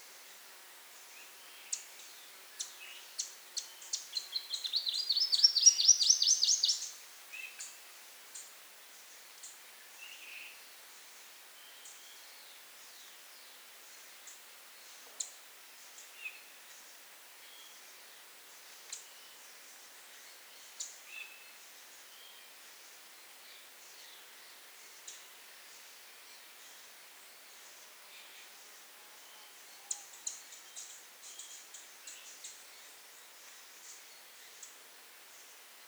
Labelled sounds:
Black-crested Warbler (Myiothlypis nigrocristata)
- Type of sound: song
- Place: Vereda San Antonio, Cesar, Colombia
- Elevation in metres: 2200
- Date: 2022-11-12 08:15